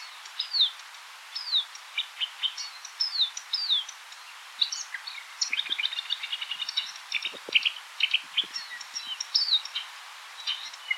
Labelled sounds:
Marsh Warbler (Acrocephalus palustris)
- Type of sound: song